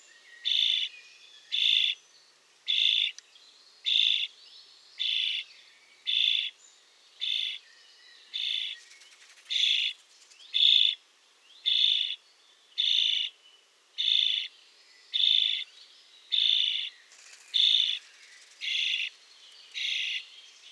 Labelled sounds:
Common Starling (Sturnus vulgaris)
- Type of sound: alarm call, begging call
- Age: adult, juvenile
- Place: Arrondissement de Rouen (near Maulévrier-Sainte-Gertrude), Seine-Maritime, Normandie, le Cul-de-Sac, France
- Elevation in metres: 120
- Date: 2022-05-20 19:51
- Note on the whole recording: Tascam DR05X and Dodotronic parabole. First, calls of the juvenils, later the alarm call of one adult (37'')